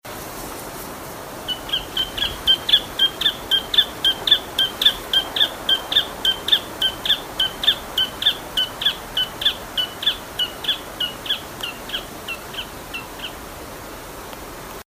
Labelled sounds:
Magellanic Tapaculo (Scytalopus magellanicus)
- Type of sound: song
- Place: Parque Nacional Chiloe, Chiloe, X Región, Chile
- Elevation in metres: 10
- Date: 2016-12-31 13:00